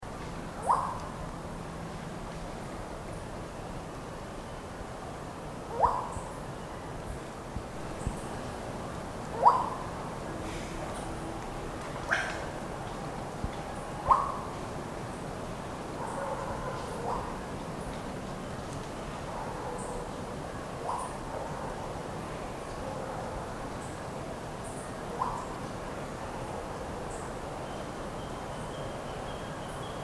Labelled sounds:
Black-throated Huet-huet (Pteroptochos tarnii)
- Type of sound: call
- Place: Cerro Nielol, Temuco, IX Region, Chile